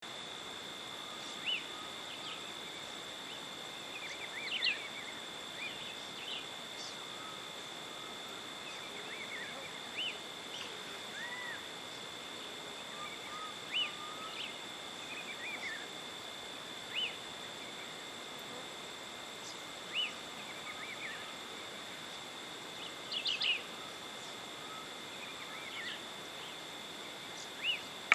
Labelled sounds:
Lesser Elaenia (Elaenia chiriquensis)
- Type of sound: song
- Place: Porto Estrela, Mato Grosso, Brazil
- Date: 2017-08-28 17:00